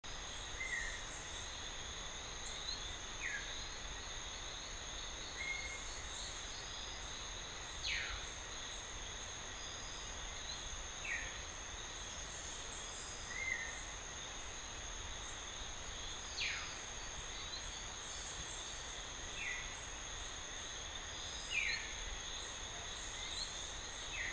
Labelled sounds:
Scaly-breasted Thrasher (Allenia fusca)
- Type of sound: song
- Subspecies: fusca
- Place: D-Smart Farm, Corona Estate, Corona, Dominica
- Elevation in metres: 550
- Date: 2016-06-13 18:40
- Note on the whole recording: Singing from tree canopy in forested grounds of smallholding